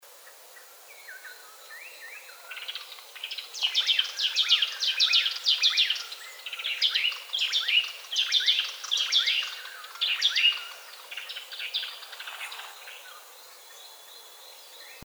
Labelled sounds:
Chubb's Cisticola (Cisticola chubbi)
- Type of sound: call, duet, song
- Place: Echuya Central Forest Reserve, Kabale, Western Region, Uganda
- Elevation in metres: 2400
- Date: 2015-02-25 08:54